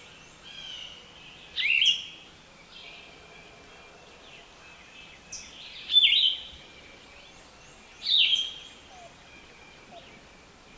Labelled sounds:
Yellow-throated Vireo (Vireo flavifrons)
- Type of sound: song